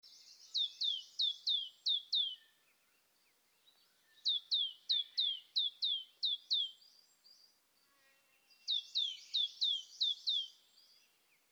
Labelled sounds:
Green-backed Tit (Parus monticolus)
- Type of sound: song
- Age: adult
- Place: 木鱼, Hubei Province Shen Nongjia NR, China
- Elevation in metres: 1400
- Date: 2023-05-15 05:54